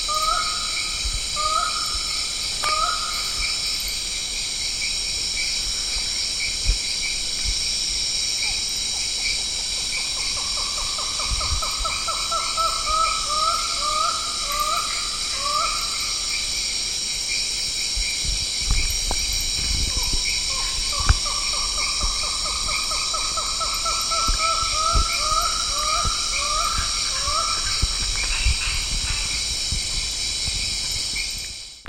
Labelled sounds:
Slaty-backed Forest Falcon (Micrastur mirandollei)